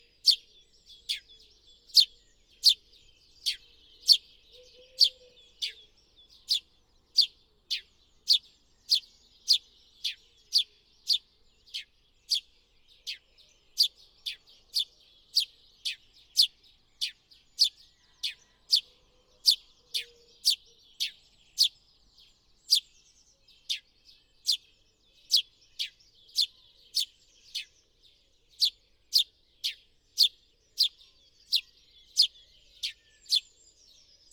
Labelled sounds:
Eurasian Tree Sparrow (Passer montanus)
- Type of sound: call
- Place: Ryedale District (near Helperthorpe), North Yorkshire, England, United Kingdom
- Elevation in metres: 80
- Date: 2017-04-15 05:37